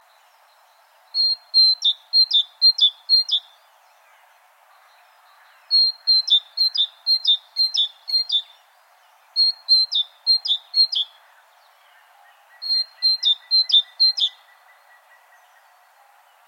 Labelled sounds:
Great Tit (Parus major)
- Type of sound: song
- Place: Niederriedstausee, Bern, Switzerland
- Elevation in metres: 460
- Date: 2017-02-27 09:00